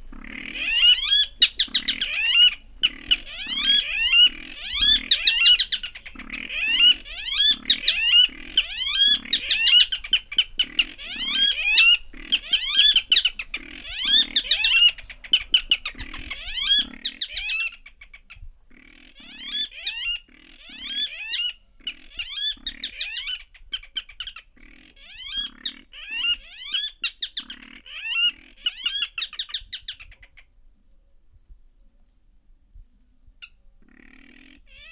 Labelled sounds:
Blackish Rail (Pardirallus nigricans)